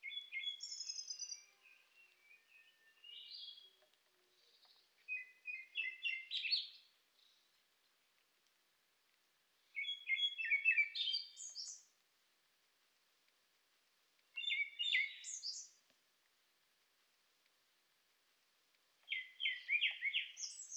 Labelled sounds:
Japanese Thrush (Turdus cardis)
- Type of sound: song